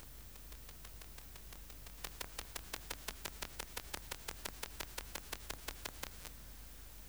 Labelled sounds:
Fuss' Bright Bush-cricket (Poecilimon fussii)
- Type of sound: calling song
- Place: Kiev District, Kanev, Forest Reserve, und Umgebung, Ukraine
- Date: 1996-07-09